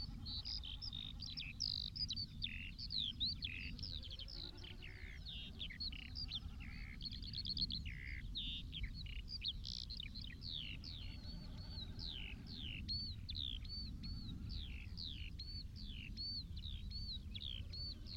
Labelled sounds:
Common Snipe (Gallinago gallinago)